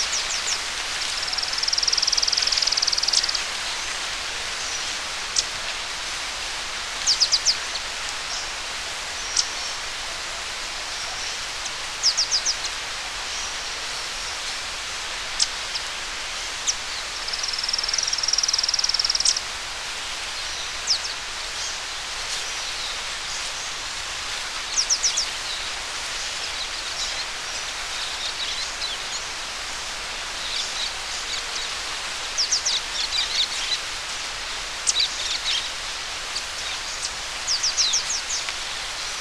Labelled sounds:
Streak-capped Antwren (Terenura maculata)
- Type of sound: call